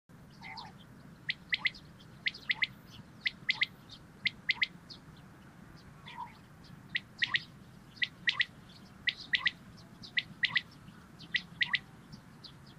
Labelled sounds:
Common Quail (Coturnix coturnix)
- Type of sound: call, song
- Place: Dahme-Spreewald (near Heidesee), Brandenburg, Germany
- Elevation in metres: 30
- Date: 2019-08-02 05:36